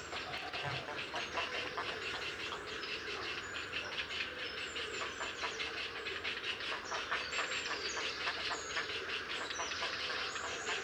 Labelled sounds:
Grey Heron (Ardea cinerea)
- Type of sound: call